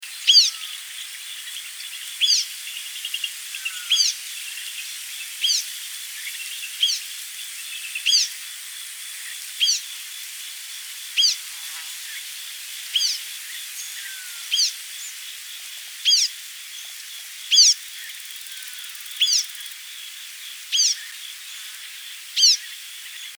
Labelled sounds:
Churring Cisticola (Cisticola njombe)
- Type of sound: call
- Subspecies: mariae
- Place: Malawi-Zambia border nr Chelinda, grasslands, Nyika NP, Chitipa, Northern Region, Malawi
- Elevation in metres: 2200
- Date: 2015-12-02 09:05
- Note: Same birds as XC365010